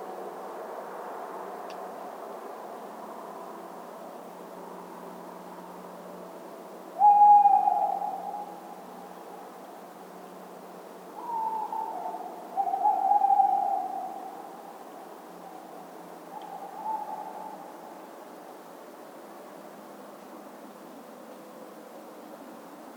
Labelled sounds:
Tawny Owl (Strix aluco)
- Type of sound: song